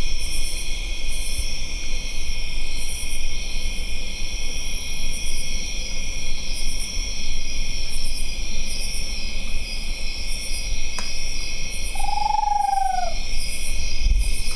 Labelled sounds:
Choco Screech Owl (Megascops centralis)
- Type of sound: song